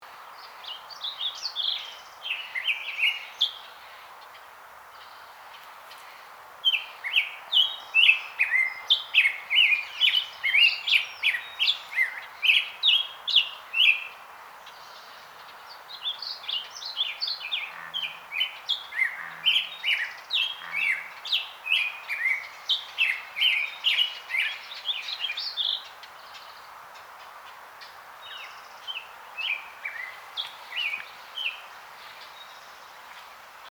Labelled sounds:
Black-headed Grosbeak (Pheucticus melanocephalus)
- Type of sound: song
- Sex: male
- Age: adult
- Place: Davis Creek Regional Park, Washoe County, Nevada, United States
- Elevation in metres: 1600
- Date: 2020-06-30 10:00
- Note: about 10m away near a pond surrounded by willow thickets